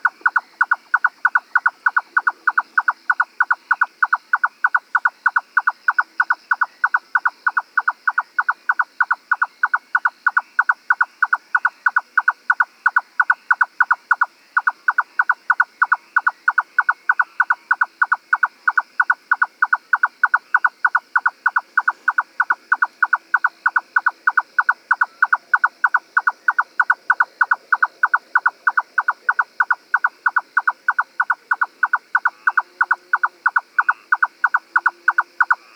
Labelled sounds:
Red-necked Nightjar (Caprimulgus ruficollis)
- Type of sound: song